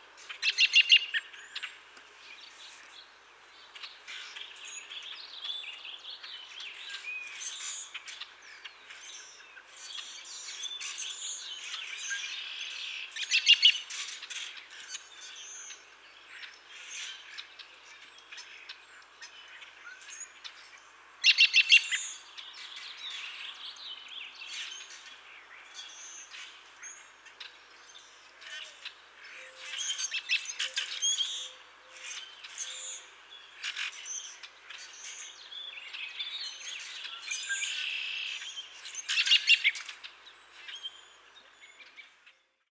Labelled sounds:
American Robin (Turdus migratorius)
- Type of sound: call